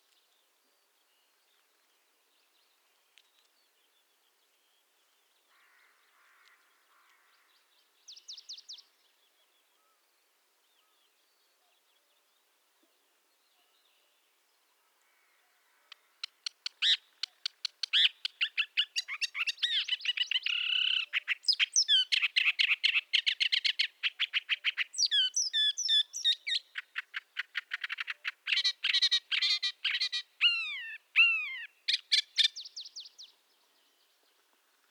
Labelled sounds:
Thick-billed Warbler (Arundinax aedon)
- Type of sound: song